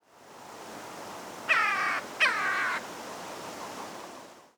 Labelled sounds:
Western Jackdaw (Coloeus monedula)
- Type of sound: flight call
- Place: Tartu, Tartu City, Tartu maakond, Estonia
- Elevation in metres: 70
- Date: 2023-09-02 07:30